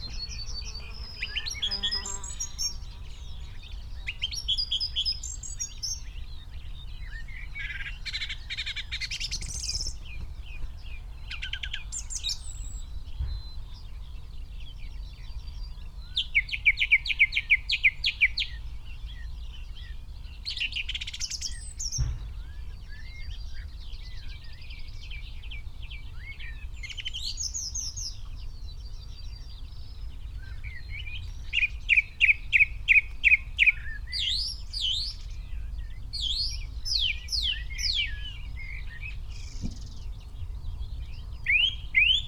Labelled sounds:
Song Thrush (Turdus philomelos)
- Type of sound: song